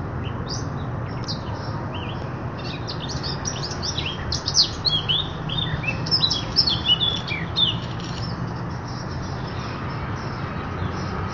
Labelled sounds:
Eurasian Blackcap (Sylvia atricapilla)
- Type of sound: song